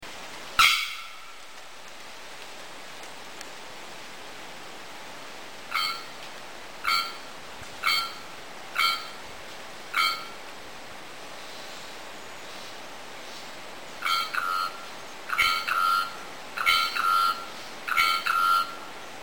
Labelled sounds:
Bearded Bellbird (Procnias averano)
- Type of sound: song
- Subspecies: carnobarba
- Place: Parque Nacional San Esteban. San Esteban; Puerto Cabello, Edo. Carabobo, Venezuela
- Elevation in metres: 170
- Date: 2007-02-19 14:00
- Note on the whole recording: Grabación con videograbadora y posterior captura de audio con Audioconver. Localidad de grabación: Selva de galería del Río San Esteban